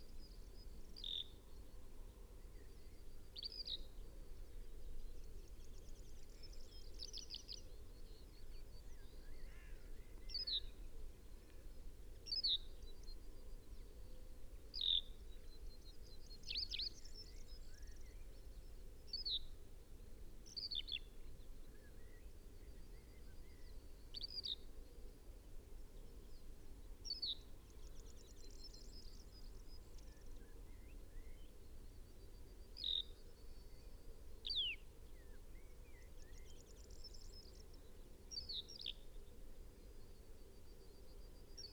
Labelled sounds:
Eurasian Skylark (Alauda arvensis)